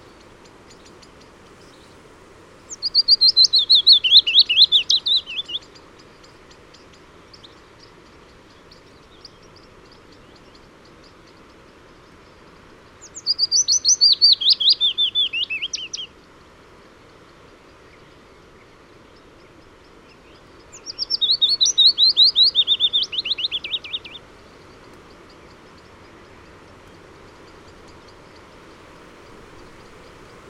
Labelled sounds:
Willow Warbler (Phylloscopus trochilus)
- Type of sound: song